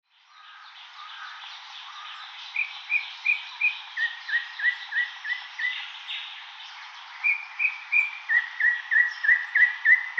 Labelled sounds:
Rüppell's Robin-Chat (Cossypha semirufa)
- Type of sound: song
- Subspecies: intercedens
- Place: Gatwamba Forest, Kenya
- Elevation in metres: 2300
- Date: 2015-11-02 10:30
- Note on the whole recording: Mimicks the following species: Black-throated Apalis (song), Pied Crow (call), Green-headed Sunbird (call, song). A completely different set of birds compared with individual recorded in XC289776, only 40m away